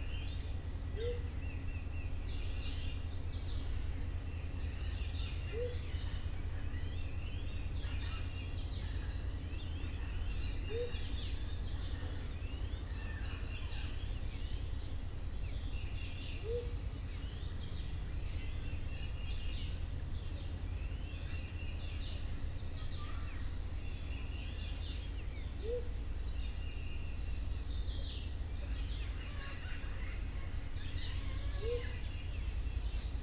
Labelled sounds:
Whooping Motmot (Momotus subrufescens)
- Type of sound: song